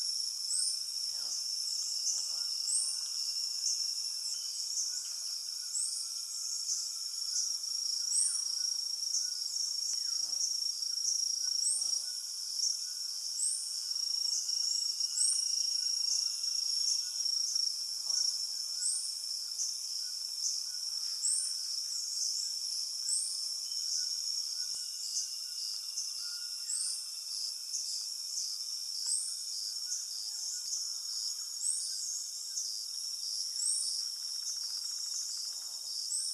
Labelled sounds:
Paradise Tanager (Tangara chilensis)
- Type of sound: dawn song